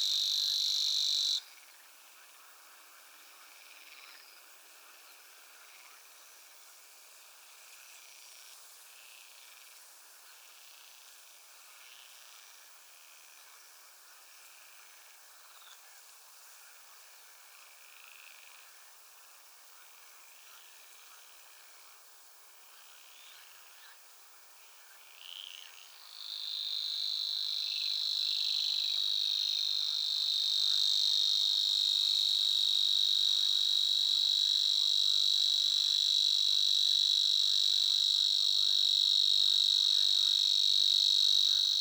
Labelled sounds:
Savi's Warbler (Locustella luscinioides)
- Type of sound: song